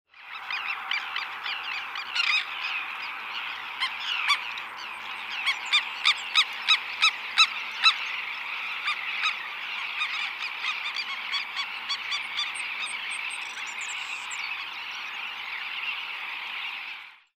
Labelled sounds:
Elegant Tern (Thalasseus elegans)
- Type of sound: flight call
- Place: Bolsa Chica Ecological Preserve, Huntington Beach, Orange County, California, United States
- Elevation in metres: 0
- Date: 2015-04-07 07:47
- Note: 1/2 dozen flew over heading to the colony from the beach